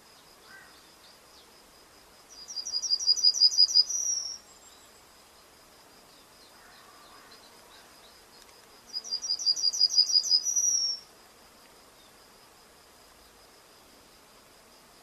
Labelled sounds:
Yellowhammer (Emberiza citrinella)
- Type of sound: song